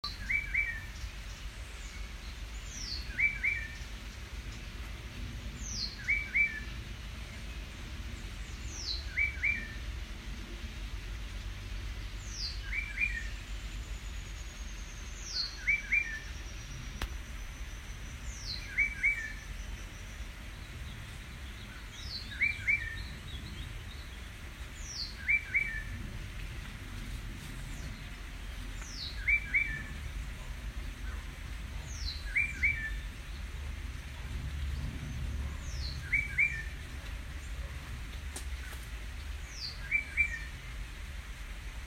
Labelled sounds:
White-breasted Wood Wren (Henicorhina leucosticta)
- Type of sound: song
- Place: Bioparque Mariposario Bonita Farm, Dosquebradas, Risaralda, Colombia
- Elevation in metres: 1400
- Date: 2018-06-06 13:17